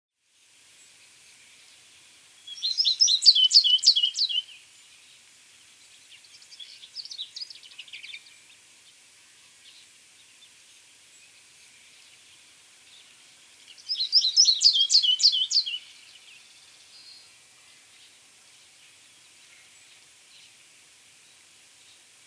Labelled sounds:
American Goldfinch (Spinus tristis)
- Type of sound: song
- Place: Dairymart Ponds, San Diego County, California, United States
- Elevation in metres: 10
- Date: 2012-05-03 09:49